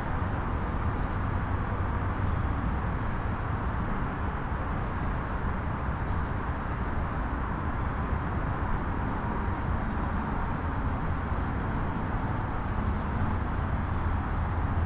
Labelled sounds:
Anaxipha exigua
- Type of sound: calling song